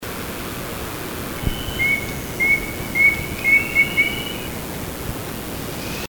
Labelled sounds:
Chestnut-naped Antpitta (Grallaria nuchalis)
- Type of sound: song
- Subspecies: nuchalis
- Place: Napo: pass of Cord. de los Guacamayos, Ecuador
- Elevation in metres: 2300
- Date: 1991-09-04